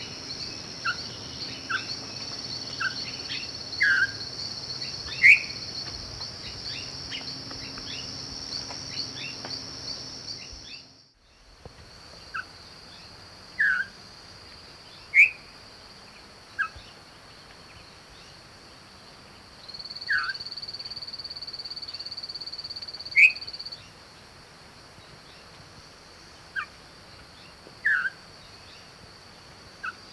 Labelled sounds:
Black-striped Sparrow (Arremonops conirostris)
- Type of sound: song